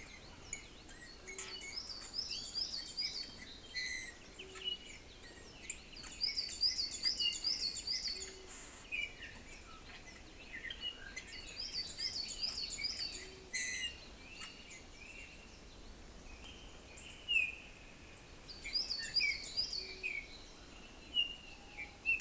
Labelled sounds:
Eurasian Bullfinch (Pyrrhula pyrrhula)